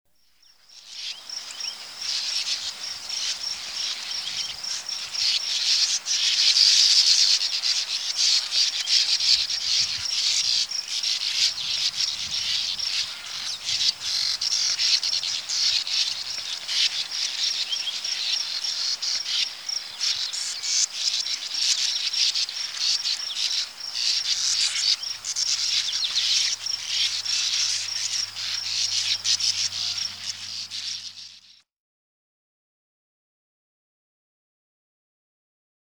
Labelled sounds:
Sand Martin (Riparia riparia)
- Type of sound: song
- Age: adult
- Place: Oliver, British Columbia, Canada
- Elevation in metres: 340
- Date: 1982-06-12 09:00
- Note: Mono with single mic in parabola using analog tape